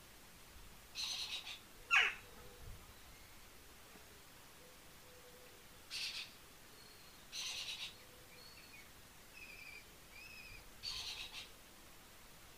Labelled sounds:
Lesser Kestrel (Falco naumanni)